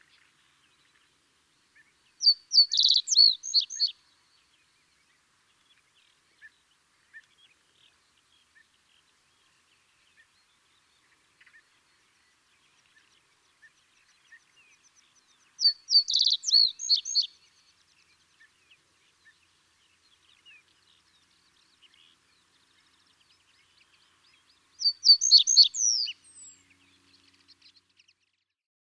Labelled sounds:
Common Reed Bunting (Emberiza schoeniclus)
- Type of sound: song